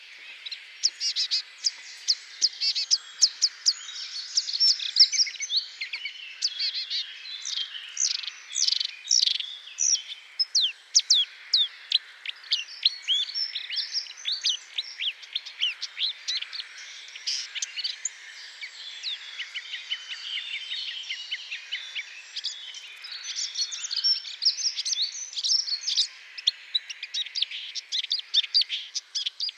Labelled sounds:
Marsh Warbler (Acrocephalus palustris)
- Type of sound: imitative song, mimicry, song
- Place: Dampierre-en-Yvelines, Yvelines, Île-de-France, France
- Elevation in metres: 100
- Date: 2019-05-31 08:30